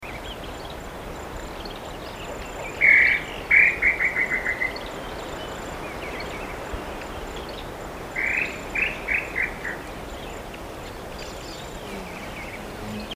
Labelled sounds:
Tataupa Tinamou (Crypturellus tataupa)
- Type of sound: Song
- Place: Sento Sé, Bahia., Brazil
- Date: 2010-12-15 6:22